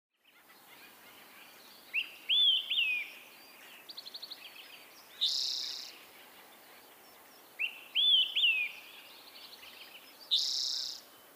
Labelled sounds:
Olive-sided Flycatcher (Contopus cooperi)
- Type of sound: song
- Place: Pine Creek Rd off Sunrise Hwy, Cleveland National Forest. San Diego Co, California, United States
- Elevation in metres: 1600
- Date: 2015-04-29 09:04